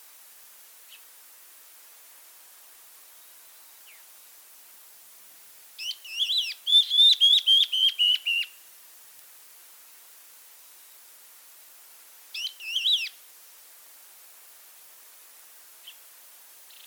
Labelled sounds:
Stripe-backed Antbird (Myrmorchilus strigilatus)
- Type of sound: song